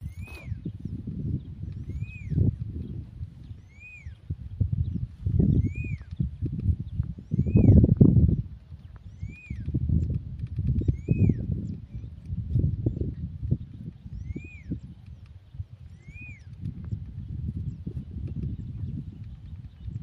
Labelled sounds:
Friedmann's Lark (Mirafra pulpa)
- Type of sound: song
- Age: adult
- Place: Babu's camp, Mkomazi National park, Tanzania
- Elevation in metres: 800
- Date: 2022-12-25 17:09